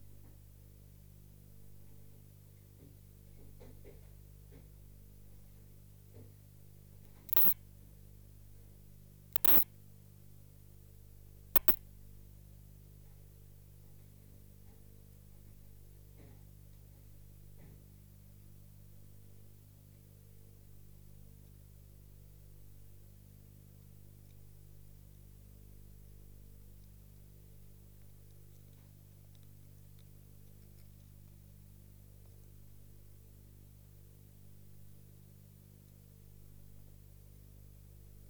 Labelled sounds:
Cyprian Plump Bush-cricket (Isophya mavromoustakisi)
- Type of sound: calling song
- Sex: male
- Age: adult
- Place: Lemesos, Chandria (33° 0' E, 34° 57' N), coll. K.-G. Heller, location: loc_HEL01001, Cyprus
- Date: 2001-05-15
- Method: studio recording
- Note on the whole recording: original filename: ISMV0113.wav, intervals of one to several minutes between songs; Tier adult 10.05.2001